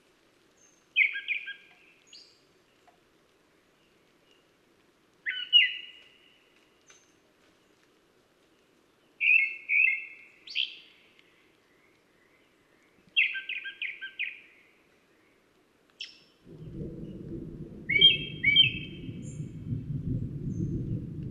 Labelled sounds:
Black Thrush (Turdus infuscatus)
- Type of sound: song